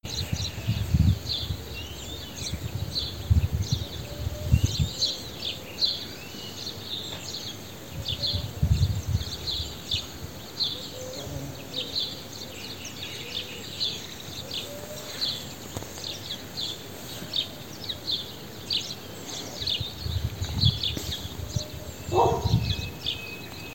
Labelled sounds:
House Sparrow (Passer domesticus)
- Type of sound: call
- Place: Cuenca Alta del Manzanares (near Soto del Real), Madrid, Comunidad de Madrid, Spain
- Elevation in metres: 950
- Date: 2020-04-25 9:54